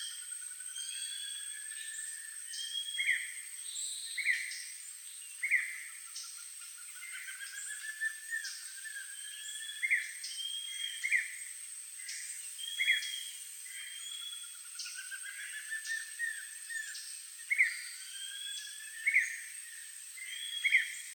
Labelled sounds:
Greyish Mourner (Rhytipterna simplex)
- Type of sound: veper song